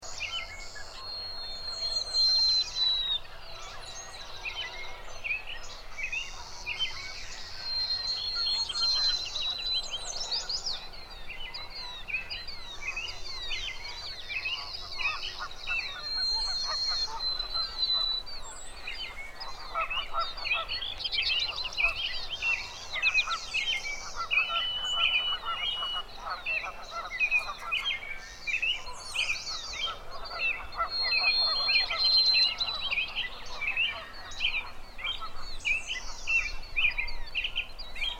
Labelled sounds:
Harris's Sparrow (Zonotrichia querula)
- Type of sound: call, flight call, song
- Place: 3 km south of Fishing Lake, Saskatchewan, Canada
- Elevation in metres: 550
- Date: 2013-05-22 07:00
- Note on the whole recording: HASP flight calls in this track